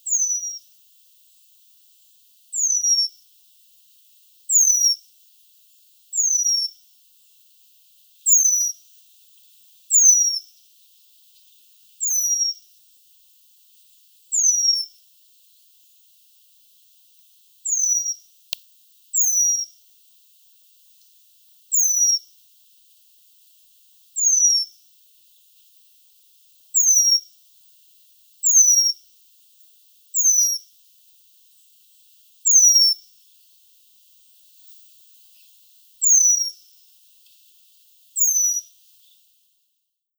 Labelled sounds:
Eurasian Penduline Tit (Remiz pendulinus)
- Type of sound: call